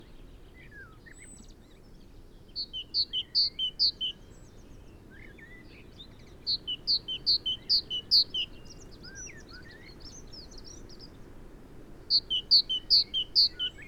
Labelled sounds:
Great Tit (Parus major)
- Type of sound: call, song
- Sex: male
- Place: Ryedale District (near Helperthorpe), North Yorkshire, England, United Kingdom
- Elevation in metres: 80
- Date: 2014-04-26 07:02
- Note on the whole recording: Great tit song ..? ... not filtered ... parabolic